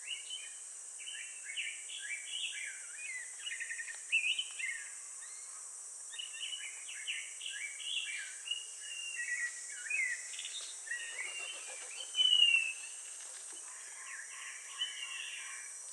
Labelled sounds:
Rufous-backed Thrush (Turdus rufopalliatus)
- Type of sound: song